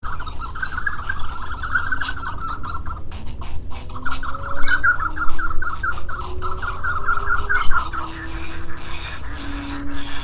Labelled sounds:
Greater Ani (Crotophaga major)
- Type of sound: alarm call, call, song
- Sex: female, male
- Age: adult, juvenile
- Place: Goiânia, Goiânia, Goiás, Brazil
- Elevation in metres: 800
- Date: 2022-03-30 09:00